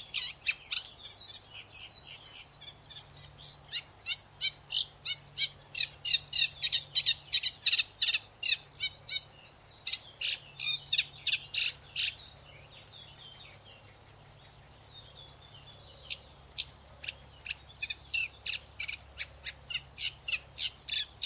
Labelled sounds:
Eurasian Reed Warbler (Acrocephalus scirpaceus)
- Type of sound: song